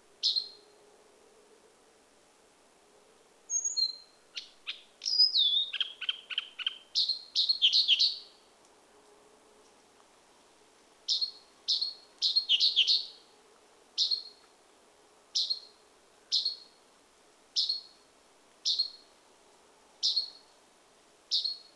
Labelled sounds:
Blyth's Reed Warbler (Acrocephalus dumetorum)